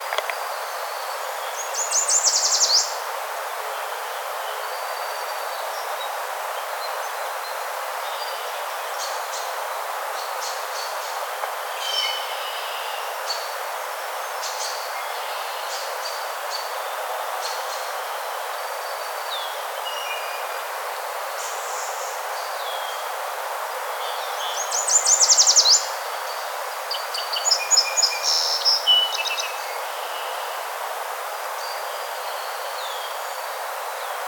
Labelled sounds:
American Yellow Warbler (Setophaga aestiva)
- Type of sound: song
- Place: Hawk Rise Sanctuary (near Linden), Union County, New Jersey, United States
- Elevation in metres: 0
- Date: 2020-04-30 07:00
- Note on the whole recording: Edge of Hardwood Forest